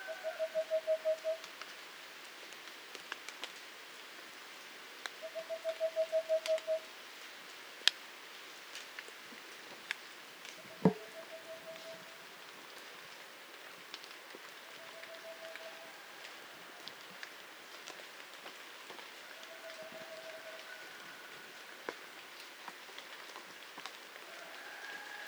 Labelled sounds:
Whiskered Screech Owl (Megascops trichopsis)